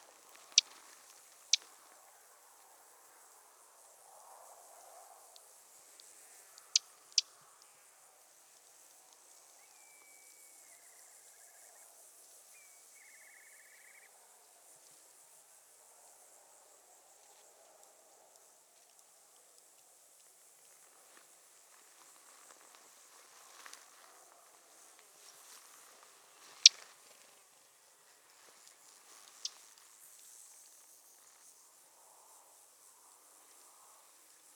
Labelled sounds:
Dusky Warbler (Phylloscopus fuscatus)
- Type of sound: call
- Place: Tsagaan Burgaasanii Hüryee, Zereg, Khovd, Mongolia
- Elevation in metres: 1100
- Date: 2022-09-02 17:30